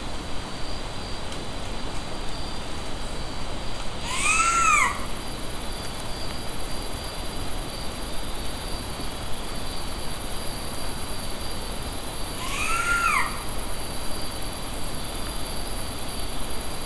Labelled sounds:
Black-and-white Owl (Strix nigrolineata)
- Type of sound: call